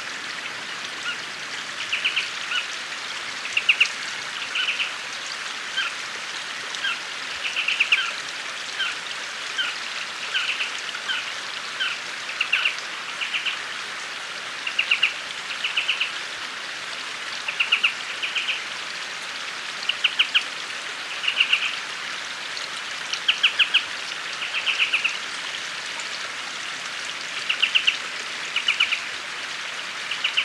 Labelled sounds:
Ochre-flanked Tapaculo (Eugralla paradoxa)